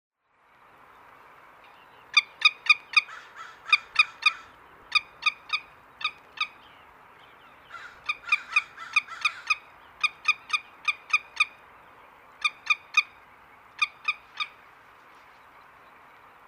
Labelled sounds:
Willet (Tringa semipalmata)
- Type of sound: flight call
- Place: J Street Marina, Chula Vista, San Diego Co, California, United States
- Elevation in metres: 0
- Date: 2019-07-03 06:50
- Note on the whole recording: one called from bay shore for a long time , at end of recording it called in flight as it joined another Willet that flew by